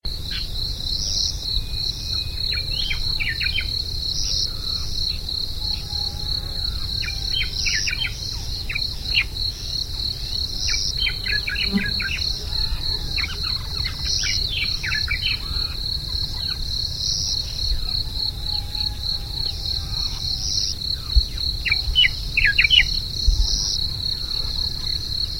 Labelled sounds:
Light-vented Bulbul (Pycnonotus sinensis)
- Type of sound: song
- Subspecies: sinensis
- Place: Hunan province Yueyang Dong Ting Lake, China
- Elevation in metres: 30
- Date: 2010-06-13